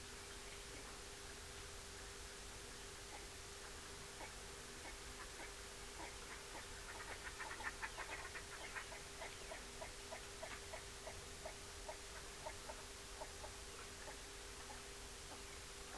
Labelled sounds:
Northern Shoveler (Spatula clypeata)
- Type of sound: nocturnal flight call
- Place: Minnertsga, Waadhoeke, Friesland, Netherlands
- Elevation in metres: 0
- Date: 2022-06-22 03:00